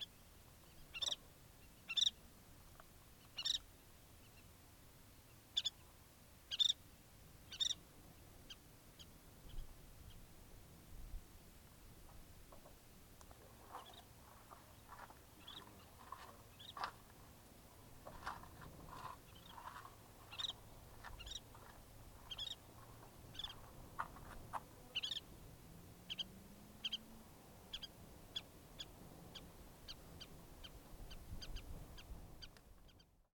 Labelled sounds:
Collared Pratincole (Glareola pratincola)